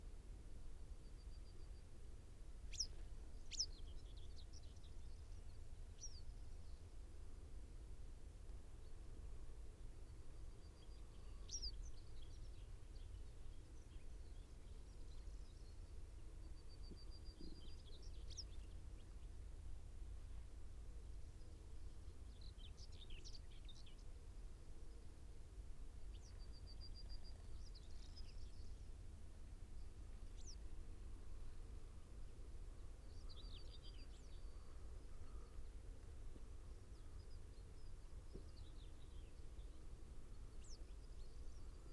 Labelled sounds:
Western Yellow Wagtail (Motacilla flava)
- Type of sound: call, flight call
- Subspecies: flavissima
- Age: adult
- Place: Ryedale District, (near West Lutton), North Yorkshire, England, United Kingdom
- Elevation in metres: 100
- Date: 2020-07-24 07:23